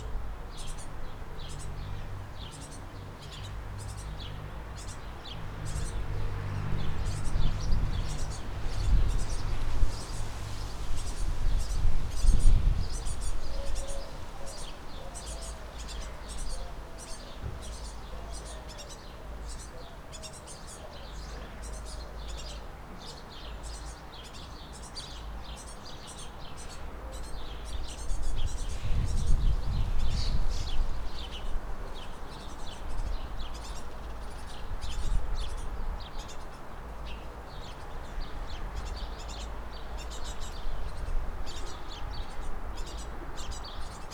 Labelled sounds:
Great Tit (Parus major)